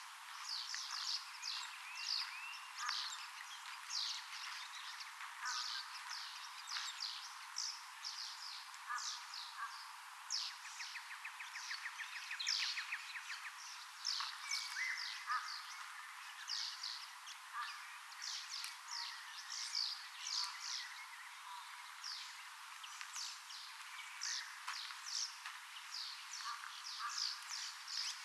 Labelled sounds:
Fairy Martin (Petrochelidon ariel)
- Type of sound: call
- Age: adult
- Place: Karara, Southern Downs Regional, Queensland, Australia
- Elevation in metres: 500
- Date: 2023-09-29 09:30